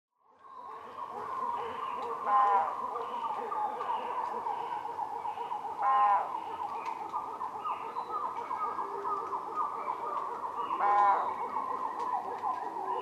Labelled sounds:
Broad-billed Motmot (Electron platyrhynchum)
- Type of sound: song
- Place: Sinop, Mato Grosso, Brazil
- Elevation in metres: 360
- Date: 2016-08-01 06:00